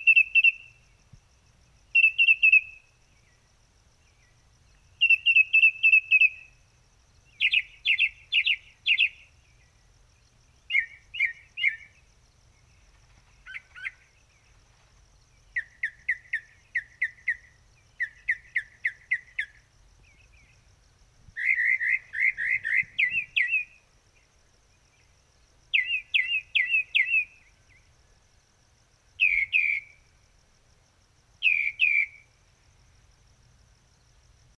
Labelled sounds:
Northern Mockingbird (Mimus polyglottos)
- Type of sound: song